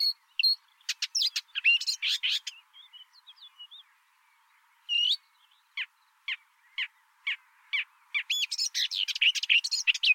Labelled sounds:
Marsh Warbler (Acrocephalus palustris)
- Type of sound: song